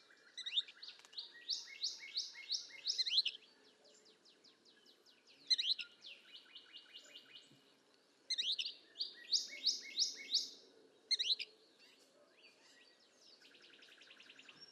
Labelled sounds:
Thick-billed Kingbird (Tyrannus crassirostris)
- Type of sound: call